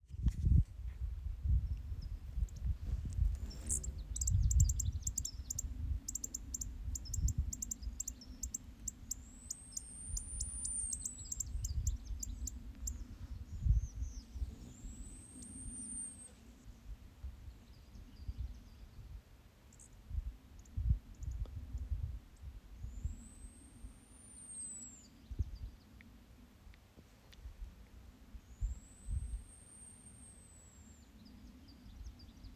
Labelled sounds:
Costa's Hummingbird (Calypte costae)
- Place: Santa Maria, San Luis Obispo County, California, United States
- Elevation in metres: 400
- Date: 2023-05-06 08:33
- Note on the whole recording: at least 1 female seen, but male display dive audible repeatedly throughout recording, must have been close